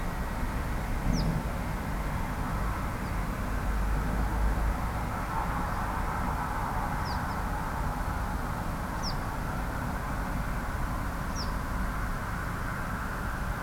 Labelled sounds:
Western Yellow Wagtail (Motacilla flava)
- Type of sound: call, flight call, nocturnal flight call
- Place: Rochefort, Charente-Maritime, Nouvelle-Aquitaine, France
- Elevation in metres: 10
- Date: 2023-09-14 05:30